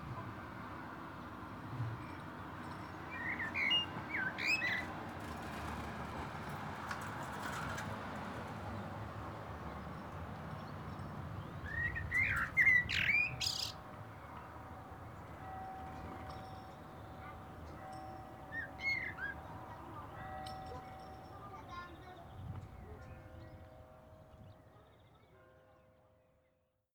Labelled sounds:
Common Blackbird (Turdus merula)
- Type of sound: song